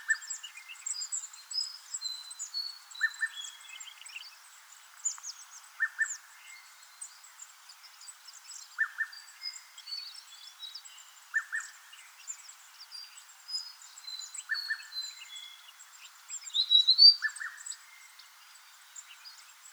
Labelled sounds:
Black-throated Bushtit (Aegithalos concinnus)
- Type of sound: call